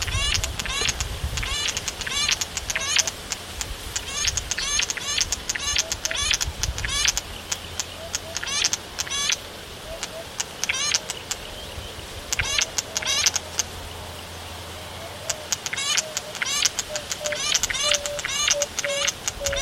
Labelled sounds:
Green-backed Camaroptera (Camaroptera brachyura)
- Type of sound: song
- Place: Grahamstown, Western District, Eastern Cape, South Africa
- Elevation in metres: 80
- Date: 2014-10-14 10:30
- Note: The bird was in a thick bush near the Great Fish River. It was aware of our presence near the bush